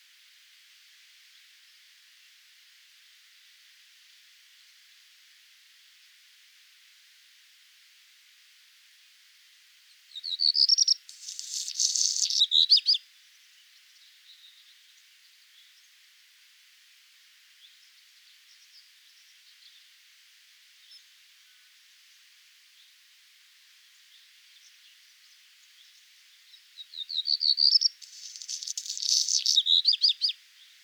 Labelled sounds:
Black Redstart (Phoenicurus ochruros)
- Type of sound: song